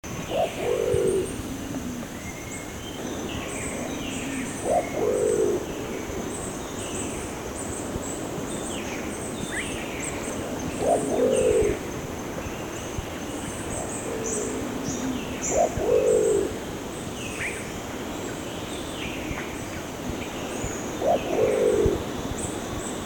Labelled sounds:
Green Imperial Pigeon (Ducula aenea)
- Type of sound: song
- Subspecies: palawanensis
- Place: Palawan; St. Paul's Park, Philippines
- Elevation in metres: 80
- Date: 1985-04-04 08:40